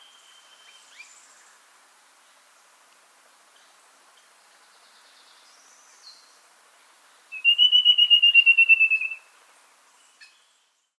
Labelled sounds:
Slaty-crowned Antpitta (Grallaricula nana)
- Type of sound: song